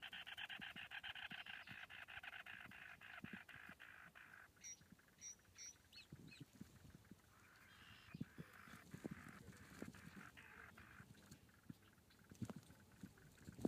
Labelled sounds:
Black Rail (Laterallus jamaicensis)
- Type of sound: alarm call
- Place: Anahuac National Wildlife Refuge Chambers County, Texas, United States
- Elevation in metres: 0
- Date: 2016-04-05 09:00